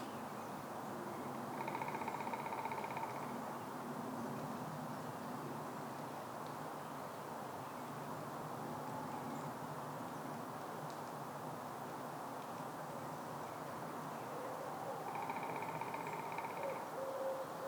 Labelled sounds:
Black Woodpecker (Dryocopus martius)